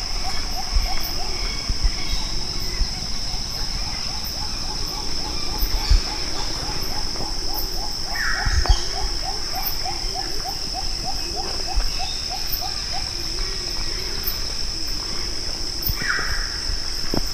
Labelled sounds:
Amboyna Cuckoo-Dove (Macropygia amboinensis)
- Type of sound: song